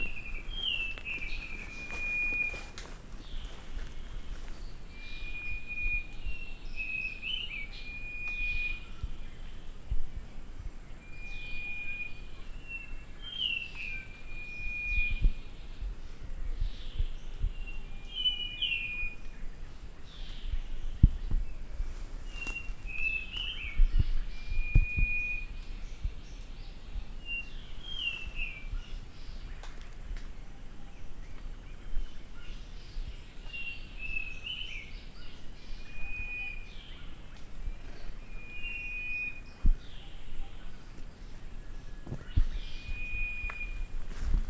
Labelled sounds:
Rubeho Warbler (Scepomycter rubehoensis)
- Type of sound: song
- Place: Ukaguru Mts., Tanzania
- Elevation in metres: 950
- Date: 2015-11-19 07:00